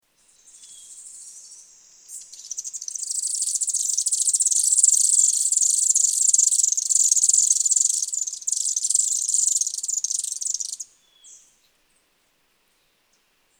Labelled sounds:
Equatorial Greytail (Xenerpestes singularis)
- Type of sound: song
- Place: Puerto Minero, Zamora-Chinchipe, Ecuador
- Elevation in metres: 1400
- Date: 2012-04-07 10:00
- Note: natural vocalization from a pair of birds in a large mixed flock. While singing the pair were most of the way up one of the taller trees in dense foothill forest